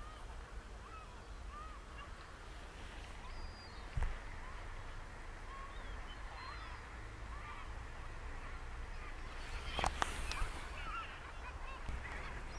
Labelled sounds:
Caspian Gull (Larus cachinnans)